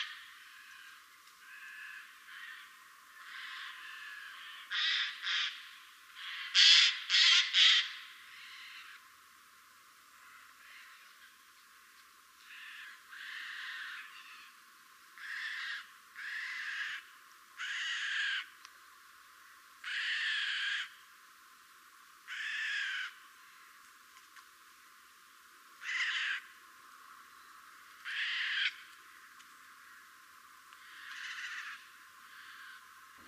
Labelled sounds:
Eurasian Jay (Garrulus glandarius)
- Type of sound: call